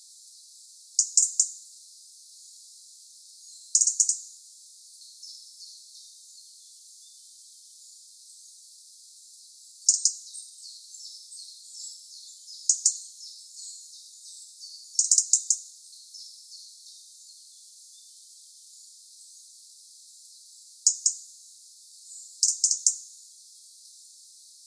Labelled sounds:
European Robin (Erithacus rubecula)
- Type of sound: alarm call
- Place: Pau, Pyrénées-Atlantiques, Aquitaine, France
- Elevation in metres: 220
- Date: 2013-07-11 11:00